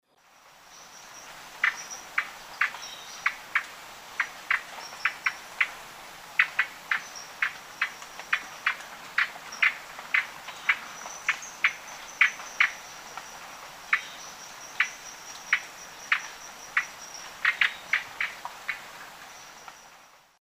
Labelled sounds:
Grey-breasted Wood Wren (Henicorhina leucophrys)
- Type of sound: call
- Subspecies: hilaris
- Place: Esmeraldas: San Vicente Alto, Cordillera de Lachas, Cotacachi-Cayapas Ecological Reserve, Ecuador
- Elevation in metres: 1750